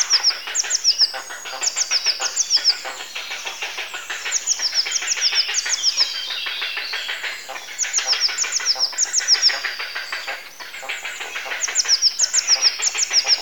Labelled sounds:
Grey Heron (Ardea cinerea)